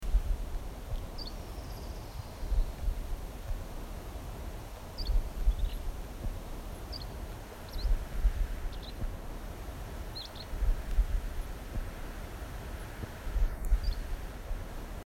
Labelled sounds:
American Dusky Flycatcher (Empidonax oberholseri)
- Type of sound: song
- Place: Mammoth Lakes, Mono County, California, United States
- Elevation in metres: 2600
- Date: 2022-05-29 07:00